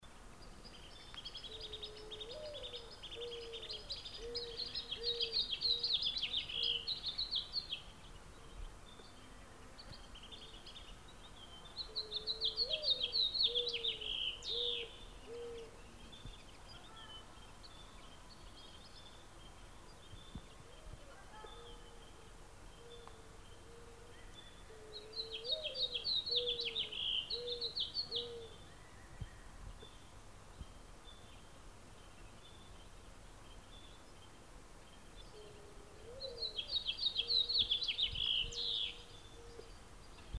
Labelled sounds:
Mourning Dove (Zenaida macroura)
- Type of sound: song
- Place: Laguna Hanson, Sierra Juarez, Mexico
- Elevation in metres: 1600
- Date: 2006-05-12 08:45